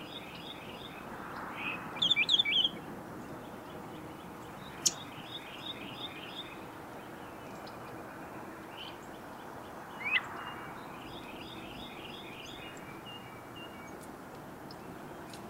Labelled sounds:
Northern Mockingbird (Mimus polyglottos)
- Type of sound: song